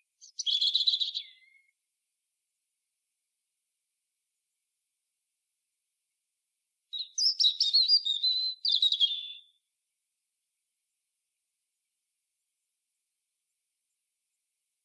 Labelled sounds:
European Robin (Erithacus rubecula)
- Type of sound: song